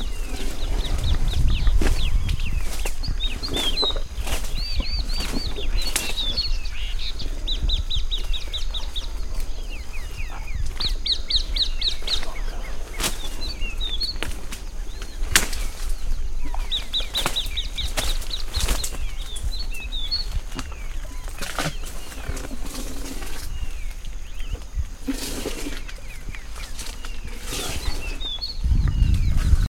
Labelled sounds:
Slender-billed Babbler (Argya longirostris)
- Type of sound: song